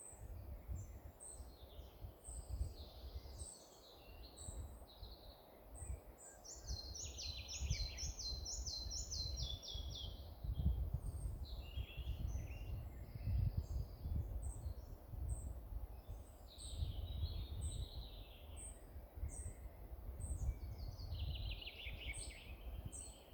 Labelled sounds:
Red-breasted Flycatcher (Ficedula parva)
- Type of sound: song